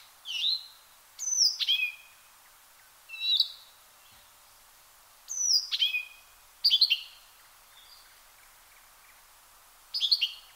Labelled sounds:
Blyth's Reed Warbler (Acrocephalus dumetorum)